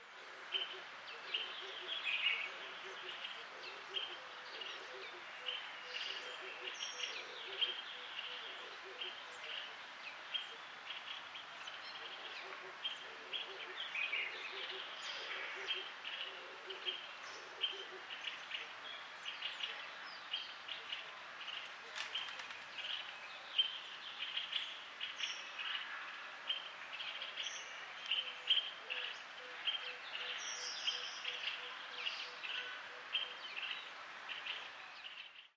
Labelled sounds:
Common Bulbul (Pycnonotus barbatus)
- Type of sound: call
- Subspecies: gabonensis
- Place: Quartier Hippodrome, Yaoundé, Cameroon
- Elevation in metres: 700
- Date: 2014-12-14 16:00